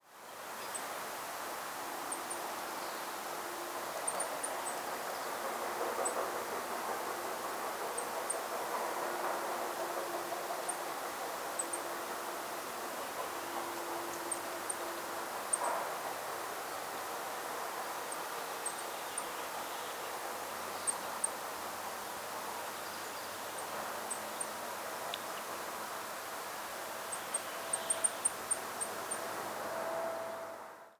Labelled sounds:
Goldcrest (Regulus regulus)
- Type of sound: call
- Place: Forêt de Teboursouk, Teboursouk, Beja, Tunisia
- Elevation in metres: 320
- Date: 2016-02-05 10:50